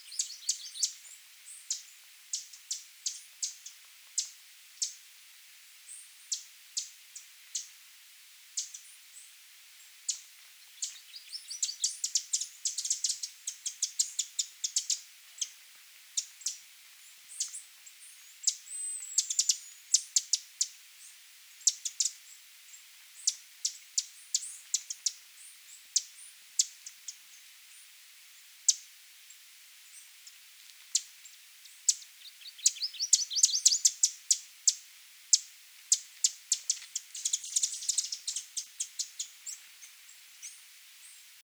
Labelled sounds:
Black-crested Warbler (Myiothlypis nigrocristata)
- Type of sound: call, song
- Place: Manaure, Cesar, Colombia
- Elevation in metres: 2700
- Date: 2022-11-10 11:07